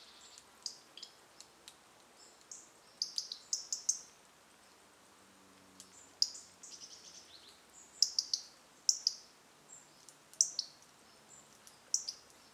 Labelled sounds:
European Robin (Erithacus rubecula)
- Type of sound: call